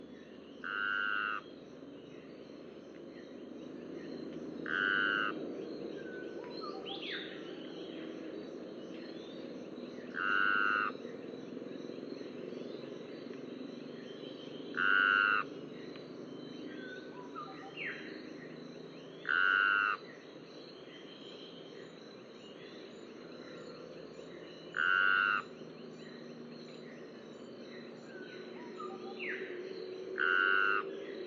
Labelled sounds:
Southern Bentbill (Oncostoma olivaceum)
- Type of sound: song
- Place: San Francisco, Antioquia (Reserva Río Claro), Colombia
- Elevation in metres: 320
- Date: 2017-01-02 10:30